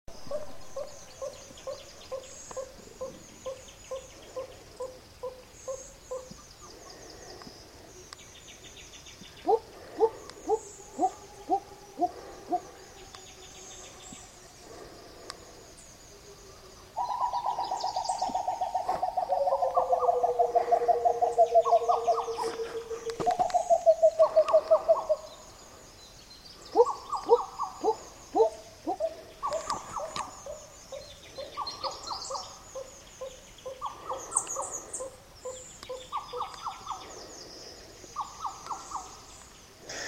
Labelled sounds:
Long-tailed Ground Roller (Uratelornis chimaera)
- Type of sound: call
- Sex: male
- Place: Parc Mosa, Mangily, Ifaty, Toliara II, Toliara, Madagascar
- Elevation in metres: 20
- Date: 2013-11-18 05:30
- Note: Calling from the ground within the thickets, not far from a nest, two calls here with Mosa jr., the coucal and cuckoo bang in the middle! Seems to be a fairly quiet species as I don't usually hear it